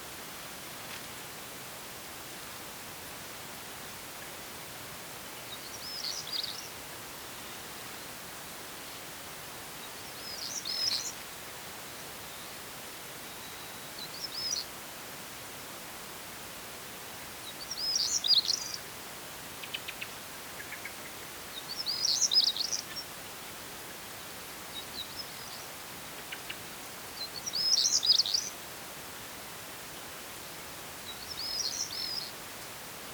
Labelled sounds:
European Stonechat (Saxicola rubicola)
- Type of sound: song